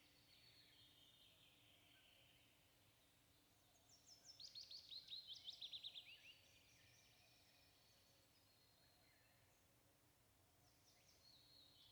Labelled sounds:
Common Cuckoo (Cuculus canorus)
- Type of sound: song